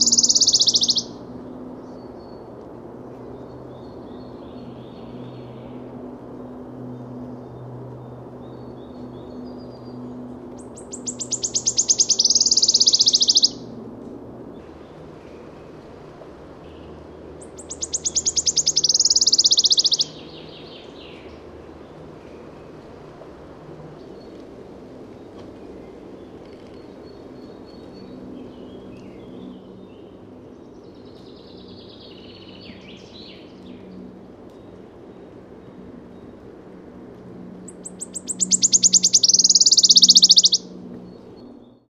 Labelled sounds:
Wood Warbler (Phylloscopus sibilatrix)
- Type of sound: song